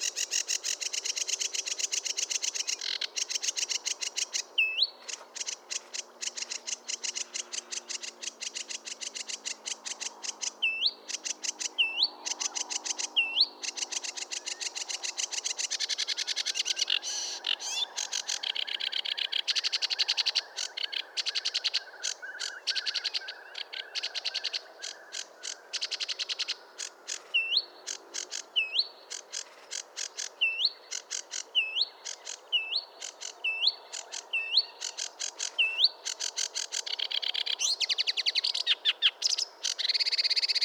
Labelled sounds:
Sedge Warbler (Acrocephalus schoenobaenus)
- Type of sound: song